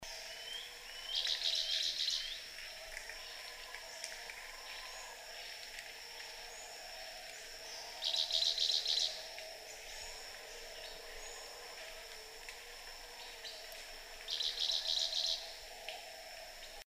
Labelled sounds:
Rufous-bellied Euphonia (Euphonia rufiventris)
- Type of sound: song
- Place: Garimpinho, Araguaína, TO, Brazil
- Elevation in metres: 190
- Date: 2013-11-28 07:30
- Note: Junto de Sidnei de M. Dantas!